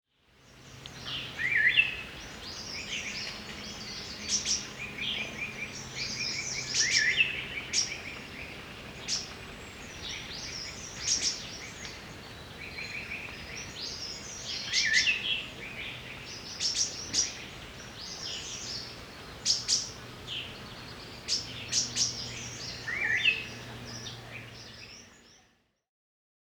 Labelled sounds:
Chestnut-crowned Laughingthrush (Trochalopteron erythrocephalum)
- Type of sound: song
- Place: Shivapuri National Park, Kathmandu, Bagmati Province, Nepal
- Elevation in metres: 2400
- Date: 2023-03-14 07:30